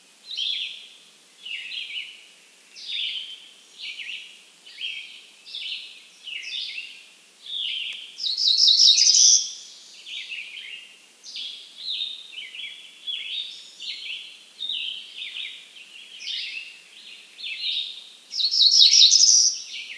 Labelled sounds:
Cerulean Warbler (Setophaga cerulea)
- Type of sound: song